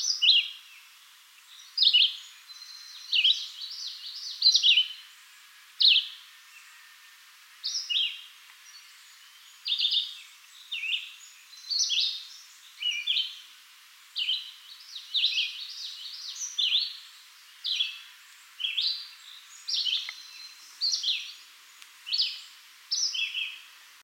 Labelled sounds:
Red-eyed Vireo (Vireo olivaceus)
- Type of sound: song